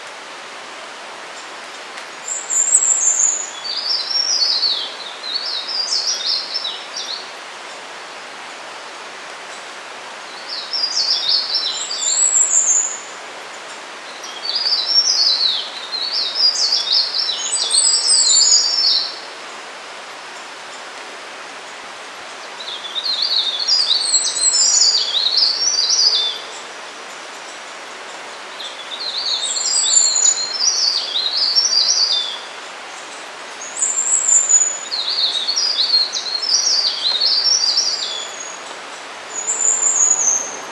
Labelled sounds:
Mountain Leaf Warbler (Phylloscopus trivirgatus)
- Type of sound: song
- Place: Ranau District (near Kundasang), Bahagian Pantai Barat, Sabah, Malaysia
- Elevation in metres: 1700
- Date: 2022-08-08 06:42